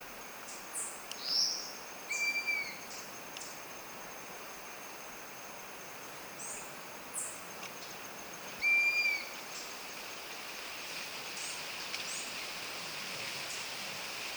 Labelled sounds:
Dusky-capped Flycatcher (Myiarchus tuberculifer)
- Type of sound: call
- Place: Estrada do Limoeiro, Guapimirim, Rio de Janeiro, Brazil
- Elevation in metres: 190
- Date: 2013-11-03 10:00